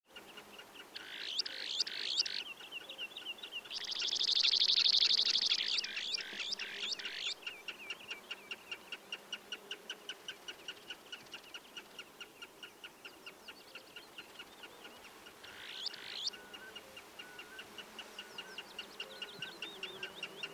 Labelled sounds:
Broad-billed Sandpiper (Calidris falcinellus)
- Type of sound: song
- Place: Soppero, Lappland, Sweden
- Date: 2010-06-19 03:08